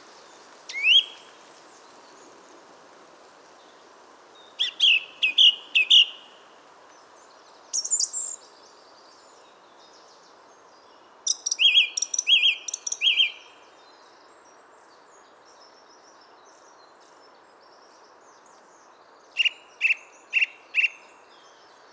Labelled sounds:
Song Thrush (Turdus philomelos)
- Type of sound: song